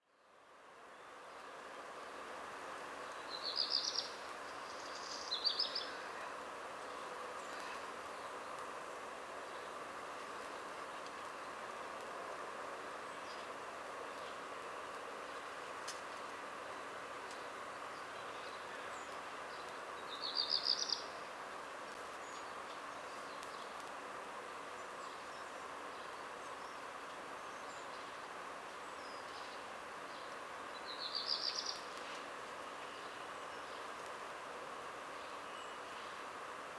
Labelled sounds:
Black Redstart (Phoenicurus ochruros)
- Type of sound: song
- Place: Bodegraven, Bodegraven-Reeuwijk, Zuid-Holland, Netherlands
- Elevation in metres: 0
- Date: 2023-06-12 07:04